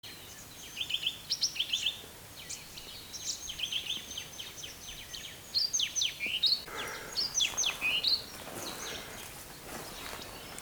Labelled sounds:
Yellow-cheeked Tit (Machlolophus spilonotus)
- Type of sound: song
- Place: Tatkon, Yamethin, Naypyidaw Union Territory, Myanmar
- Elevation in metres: 440
- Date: 2015-10-28 08:30